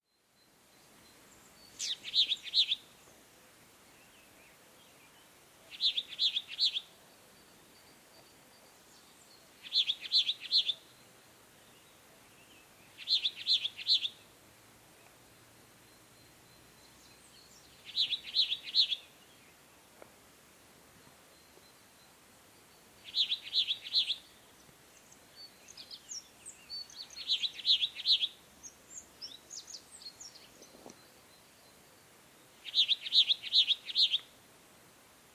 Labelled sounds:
Sombre Tit (Poecile lugubris)
- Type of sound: song
- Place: Prijestonica Cetinje, Montenegro
- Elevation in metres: 950
- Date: 2018-05-06 07:00